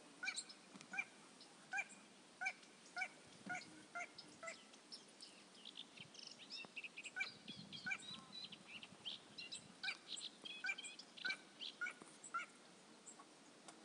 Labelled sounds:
Little Crake (Zapornia parva)
- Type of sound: song